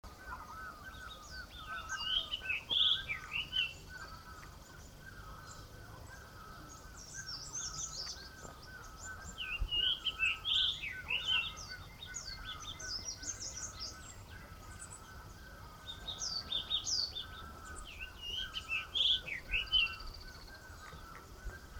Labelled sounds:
Blue-capped Rock Thrush (Monticola cinclorhyncha)
- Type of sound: song
- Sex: male
- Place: Shanti Stupa, Pokhara, Nepal
- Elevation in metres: 1200
- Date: 2017-04-09 07:43